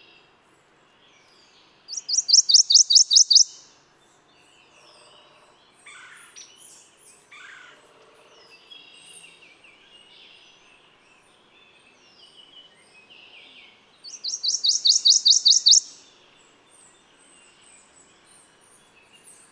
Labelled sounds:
Prothonotary Warbler (Protonotaria citrea)